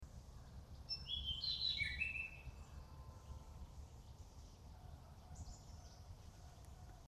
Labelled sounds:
Lesser Racket-tailed Drongo (Dicrurus remifer)
- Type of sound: call, song
- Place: Sukna RF, West Bengal, India
- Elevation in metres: 220
- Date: 2015-12-18 07:00